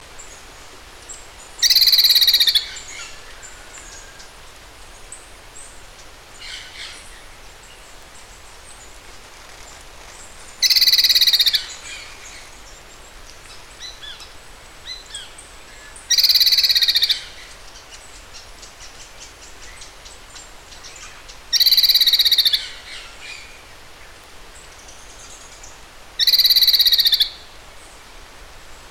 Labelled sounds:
Merida Tapaculo (Scytalopus meridanus)
- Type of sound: call
- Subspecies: meridanus
- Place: El Morro - Aricagua road, Merida, Venezuela
- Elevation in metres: 1000
- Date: 2000-07-30 10:00
- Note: ID certainty 100%. (Archiv. tape 114 side A track 29 seq. A)